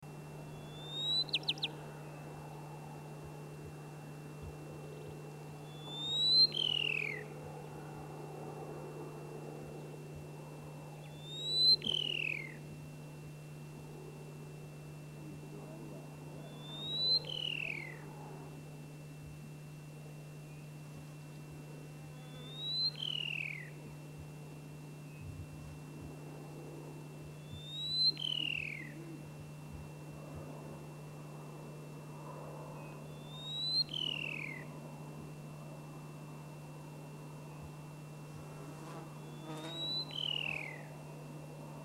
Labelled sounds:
African Rock Pipit (Anthus crenatus)
- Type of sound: song
- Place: Golden Gate Highlands National Park, Thabo Mofutsanyane, Free State, South Africa
- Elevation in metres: 2200
- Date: 2004-10-14 13:00
- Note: Bird singing from the ground on a slightly elevated spot